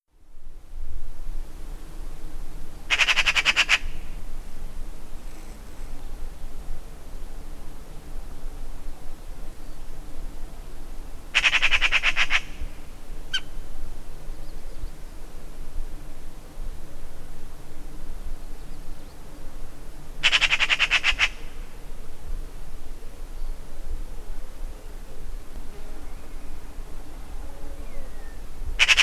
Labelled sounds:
Eurasian Magpie (Pica pica)
- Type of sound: call
- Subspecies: bactriana
- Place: Talasskiy Alatau mountains, South Kazakhstan province, Kazakhstan
- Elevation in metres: 1700
- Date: 2012-04-26 8:20